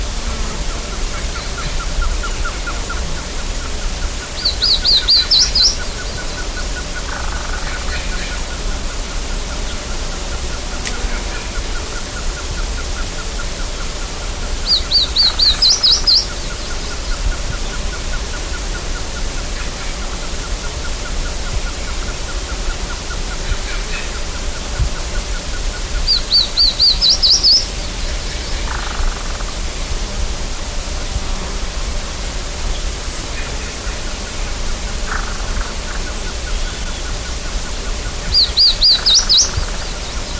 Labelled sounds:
Blue-crowned Trogon (Trogon curucui)
- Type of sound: song
- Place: Morro Vermelho, Nísia Floresta, Rio Grande do Norte, Brazil
- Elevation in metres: 70
- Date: 2004-11-17 05:30